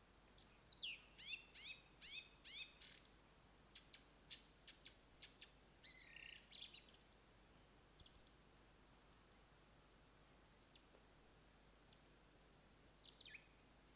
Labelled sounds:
Song Thrush (Turdus philomelos)
- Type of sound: song